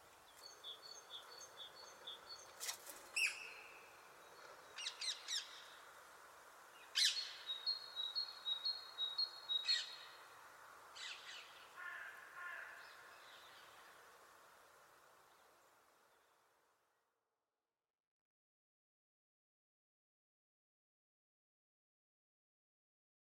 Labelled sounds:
Rose-ringed Parakeet (Psittacula krameri)